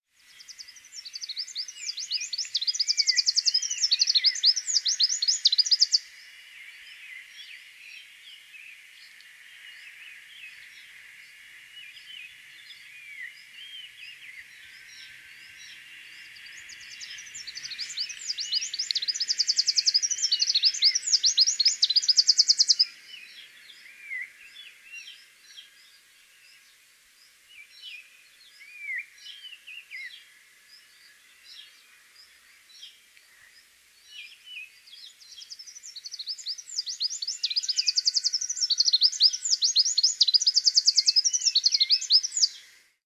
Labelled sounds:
Spectacled Whitestart (Myioborus melanocephalus)
- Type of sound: song
- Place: Carpish Tunnel, Huánuco, Peru
- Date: 2008-07-31 06:00
- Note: ID certainty 100%. (Archiv. tape 534 side A track 36 seq. A)